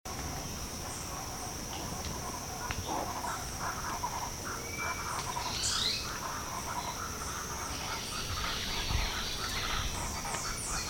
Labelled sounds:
Black-tailed Myiobius (Myiobius atricaudus)